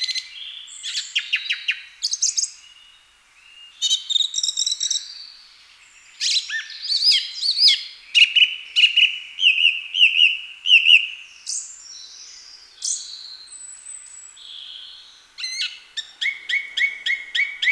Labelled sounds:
Song Thrush (Turdus philomelos)
- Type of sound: song